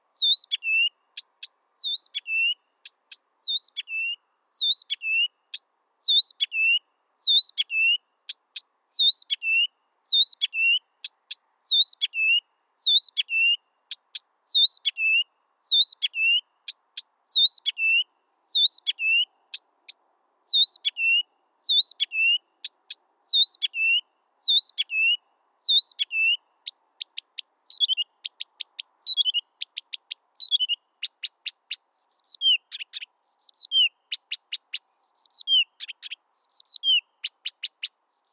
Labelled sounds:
Blyth's Reed Warbler (Acrocephalus dumetorum)
- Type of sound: song
- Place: Falu gruva, Sweden
- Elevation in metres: 140
- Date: 2017-06-23 01:15
- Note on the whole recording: Song from a bush in a wet area close to the mine. More of the same bird as in XC377001. Traffic noise has been filtered. A roe deer is heard a few times in the background